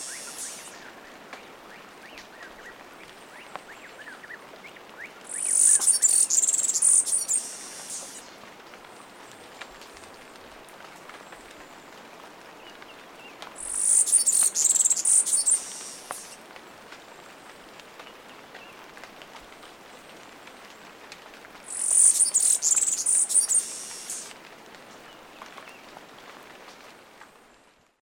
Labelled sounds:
Slaty Finch (Haplospiza rustica)
- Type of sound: song